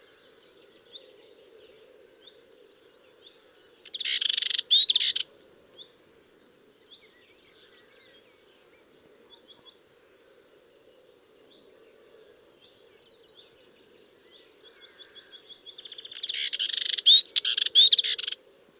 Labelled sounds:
Dartford Warbler (Curruca undata)
- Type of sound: song